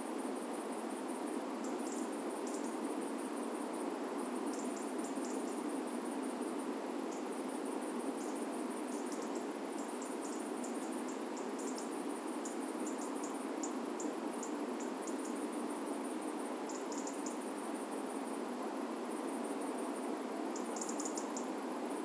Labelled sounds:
European Robin (Erithacus rubecula)
- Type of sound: call